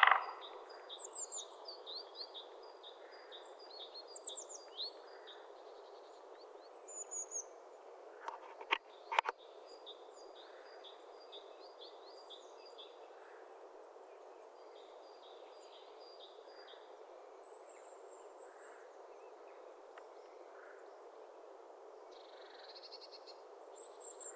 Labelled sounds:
Great Spotted Woodpecker (Dendrocopos major)
- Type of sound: drumming